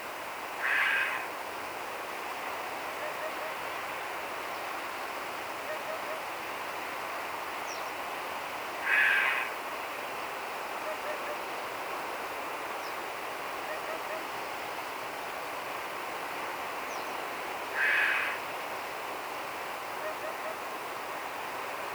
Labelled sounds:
Eurasian Hoopoe (Upupa epops)
- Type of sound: call